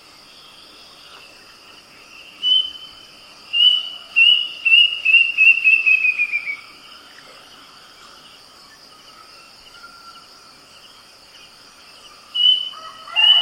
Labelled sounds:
Plaintive Cuckoo (Cacomantis merulinus)
- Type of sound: song